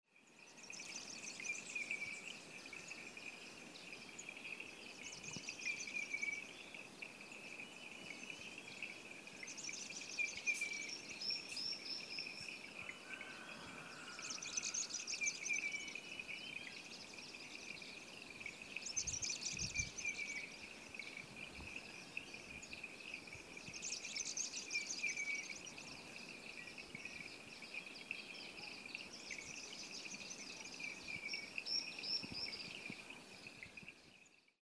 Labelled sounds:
Equatorial Antpitta (Grallaria saturata)
- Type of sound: song
- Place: Lagunas de Manú, Saraguro, Loja, Ecuador
- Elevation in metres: 3400
- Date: 2013-11-05 07:00